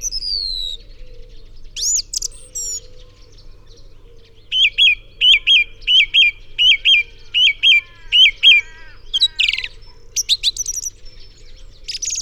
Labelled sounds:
Song Thrush (Turdus philomelos)
- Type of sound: song